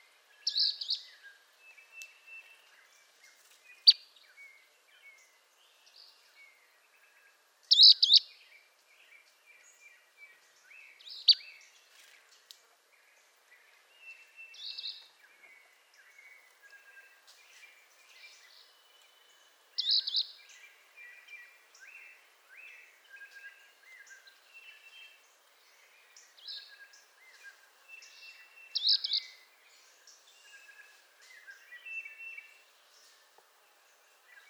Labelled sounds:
Northern Tufted Flycatcher (Mitrephanes phaeocercus)
- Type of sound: call